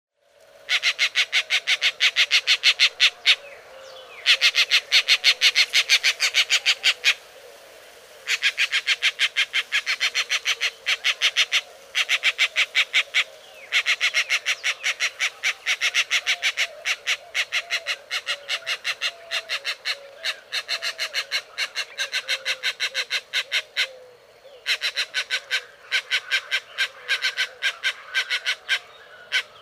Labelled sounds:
Green Jay (Cyanocorax luxuosus)
- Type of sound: call
- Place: Salineno, Starr Co., TX, United States
- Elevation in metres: 60
- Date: 2015-05-08 08:16
- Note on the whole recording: these calls seem to encourage mobbing behavior by surrounding birds, seems to be a common call which attracted company every time I witnessed it, a male Northern Cardinal investigated here